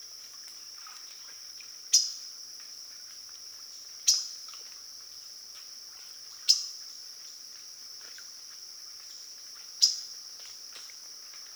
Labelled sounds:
Northern Waterthrush (Parkesia noveboracensis)
- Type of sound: call